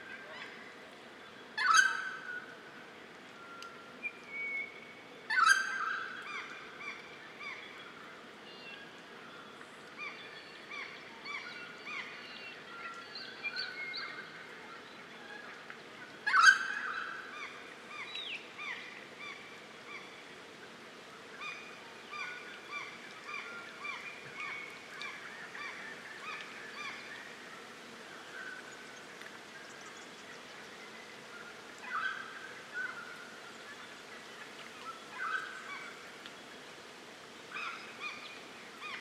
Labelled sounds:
Noisy Friarbird (Philemon corniculatus)